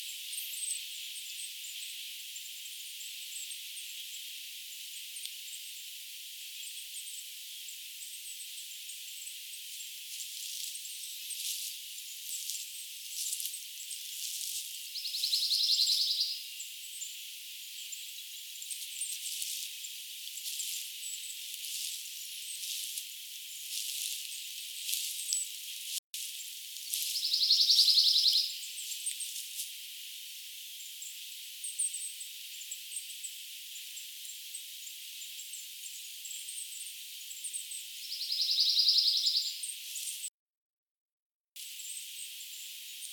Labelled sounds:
Golden-crowned Kinglet (Regulus satrapa)
- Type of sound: call, twitter
- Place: Deep Run Preserve (near Old Bridge), Middlesex County, New Jersey, United States
- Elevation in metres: 0
- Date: 2021-03-26 08:00